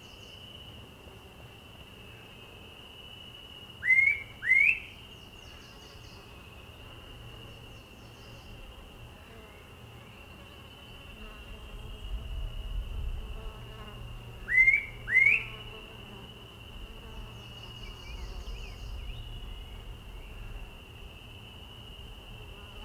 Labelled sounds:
Santa Marta Antpitta (Grallaria bangsi)
- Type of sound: song